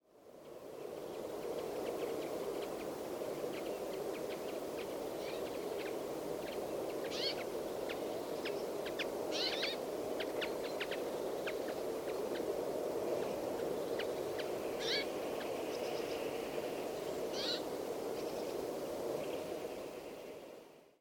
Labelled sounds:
Brambling (Fringilla montifringilla)
- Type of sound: call, flight call
- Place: Hällögern; Västerbotten, Sweden
- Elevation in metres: 20
- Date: 2021-09-26 09:30
- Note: Diurnally migrating birds. Passive recording